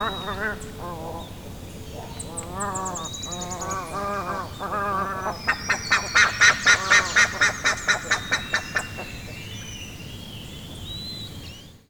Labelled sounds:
Buff-necked Ibis (Theristicus caudatus)
- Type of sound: call, song
- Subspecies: hyperorius
- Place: Floresta Estadual Edmundo Navarro de Andrade (FEENA), Rio Claro, São Paulo, Brazil
- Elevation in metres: 650
- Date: 2019-08-08 08:42